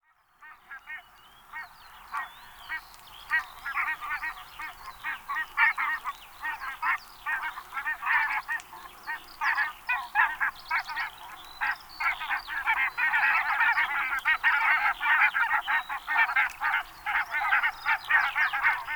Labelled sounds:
Barnacle Goose (Branta leucopsis)
- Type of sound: flight call
- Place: Vinderup, Holstebro Municipality, Central Denmark Region, Denmark
- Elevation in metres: 0
- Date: 2024-03-25 11:04